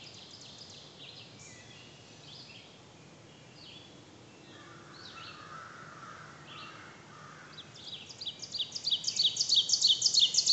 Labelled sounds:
Ovenbird (Seiurus aurocapilla)
- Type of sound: song